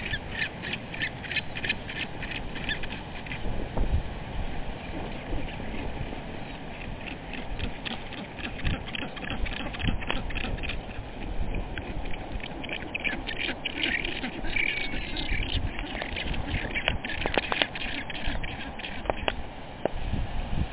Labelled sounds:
Southern Rockhopper Penguin (Eudyptes chrysocome)